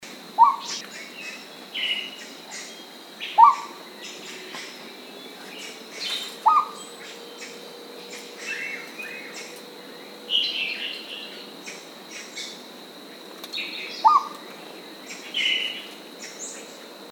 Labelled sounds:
Blue-throated Motmot (Aspatha gularis)
- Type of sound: call
- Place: South slope of Volcán Tacaná, Chiapas, Mexico
- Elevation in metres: 1950
- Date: 2009-03-11 17:03
- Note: Response to playback. Photo of probably the same bird: